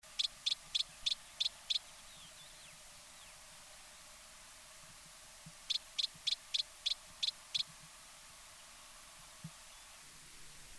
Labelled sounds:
Pander's Ground Jay (Podoces panderi)
- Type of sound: call
- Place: Peshku District, Bukhara Region, Uzbekistan
- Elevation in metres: 180
- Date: 2019-03-31 09:00